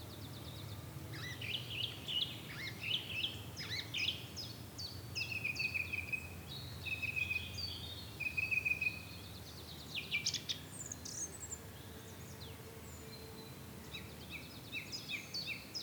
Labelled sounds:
Song Thrush (Turdus philomelos)
- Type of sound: song